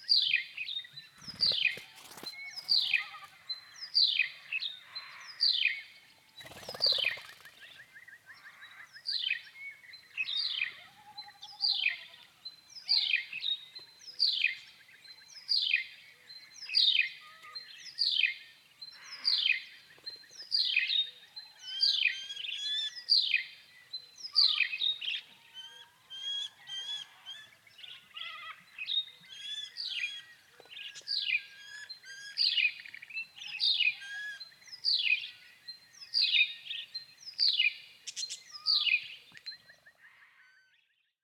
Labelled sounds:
Chirruping Wedgebill (Psophodes cristatus)
- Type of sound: song